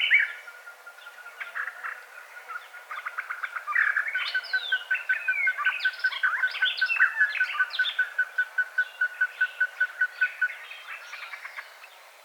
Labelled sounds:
Little Greenbul (Eurillas virens)
- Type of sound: song